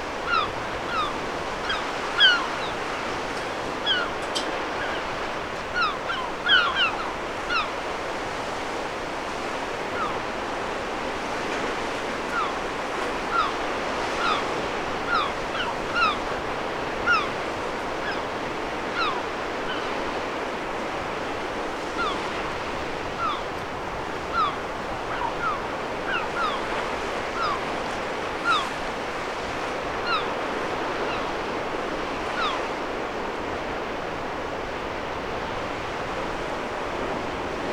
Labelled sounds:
European Herring Gull (Larus argentatus)